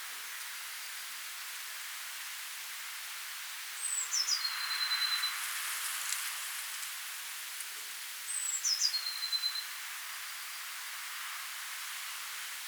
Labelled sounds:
Eurasian Blue Tit (Cyanistes caeruleus)
- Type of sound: song